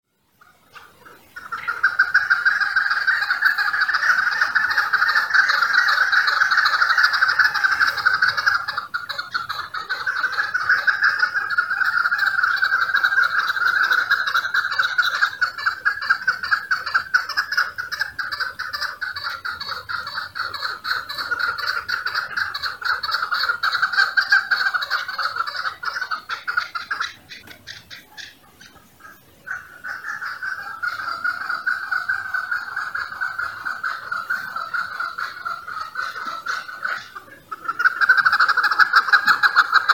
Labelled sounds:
Chukar Partridge (Alectoris chukar)
- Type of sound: song
- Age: adult
- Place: 千灵山, Beijing, China
- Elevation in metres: 150
- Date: 2022-02-01 12:38
- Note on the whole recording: same flock as in XC773235